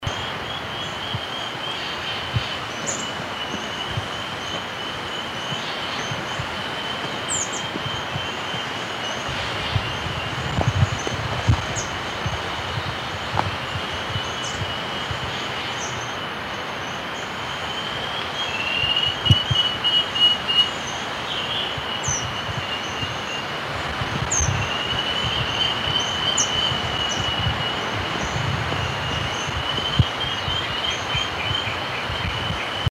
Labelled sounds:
Variegated Bristle Tyrant (Pogonotriccus poecilotis)
- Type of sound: call, calls
- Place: Napo: Cord. de los Guacamayos (1700-1800 m), Ecuador
- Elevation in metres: 1800
- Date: 2002-08-02 10:00